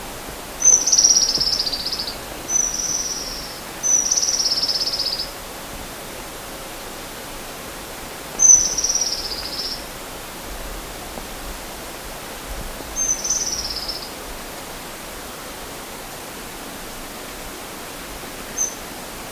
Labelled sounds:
Yellow-throated Woodland Warbler (Phylloscopus ruficapilla)
- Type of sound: call
- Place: Oriole finch (fly camp) Chita Forest, southern Udzungwa Scarp, Tanzania
- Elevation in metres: 1618
- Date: 2019-07-16 12:17